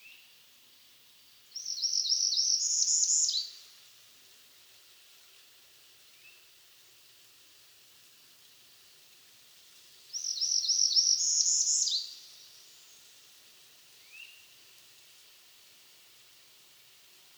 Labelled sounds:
Northern Parula (Setophaga americana)
- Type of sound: song